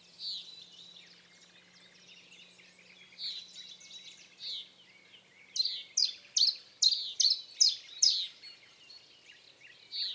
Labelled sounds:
Common Chiffchaff (Phylloscopus collybita)
- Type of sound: song